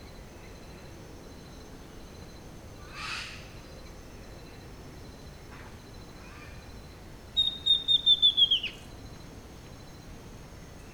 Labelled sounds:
Southern Chestnut-tailed Antbird (Sciaphylax hemimelaena)
- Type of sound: song